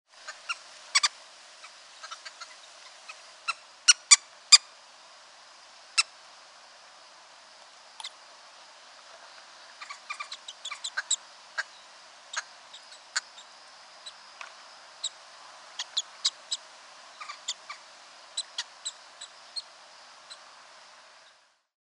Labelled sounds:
Green Wood Hoopoe (Phoeniculus purpureus)
- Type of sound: call
- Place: Creighton area, Kwazulu-Natal, South Africa
- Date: 2014-10-27 17:00